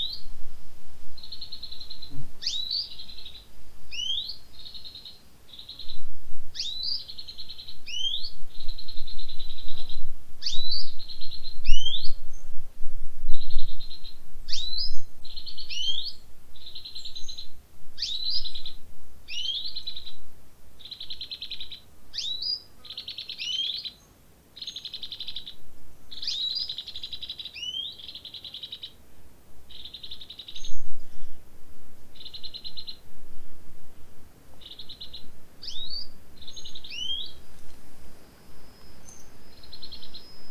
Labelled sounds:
Ochre-cheeked Spinetail (Synallaxis scutata)